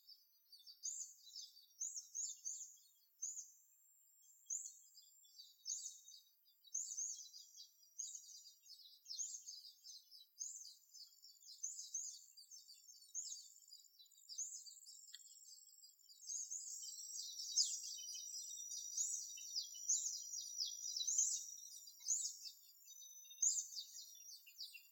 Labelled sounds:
Olive-backed Sunbird (Cinnyris jugularis)
- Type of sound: call